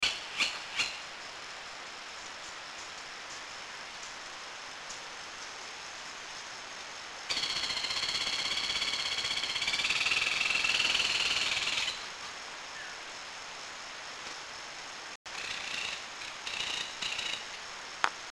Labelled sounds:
Red-crowned Woodpecker (Melanerpes rubricapillus)
- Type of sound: call
- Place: El Valle de Anton, Cocle, Panama
- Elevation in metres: 650
- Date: 2012-10-21